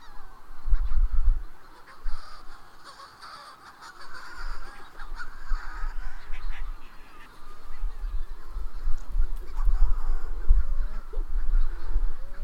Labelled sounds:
Manx Shearwater (Puffinus puffinus)